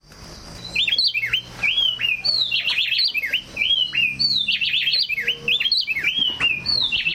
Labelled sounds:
Grey-breasted Wood Wren (Henicorhina leucophrys)
- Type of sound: song
- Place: La Mucuy, Merida, Venezuela
- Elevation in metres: 2000